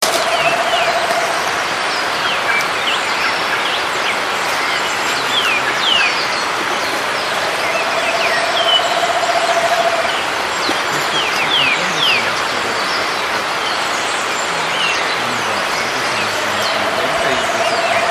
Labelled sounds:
Undulated Antpitta (Grallaria squamigera)
- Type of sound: song
- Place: Distrito Metropolitano de Quito, Pichincha, Ecuador
- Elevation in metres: 3300
- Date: 2018-12-23 07:30